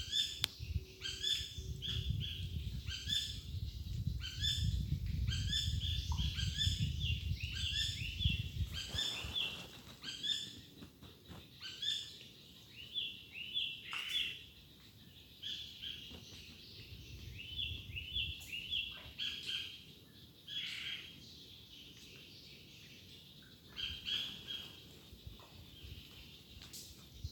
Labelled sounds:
Torresian Kingfisher (Todiramphus sordidus)
- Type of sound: call